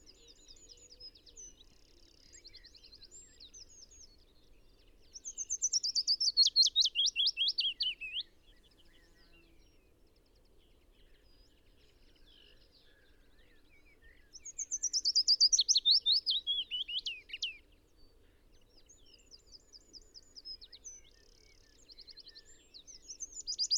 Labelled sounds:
Willow Warbler (Phylloscopus trochilus)
- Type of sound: song